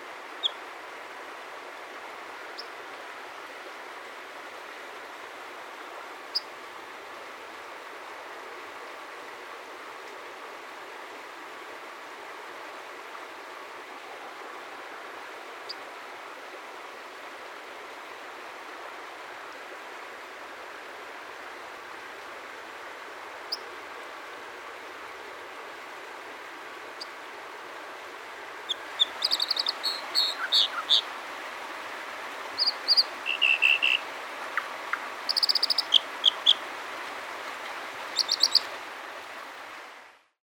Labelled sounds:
American Dipper (Cinclus mexicanus)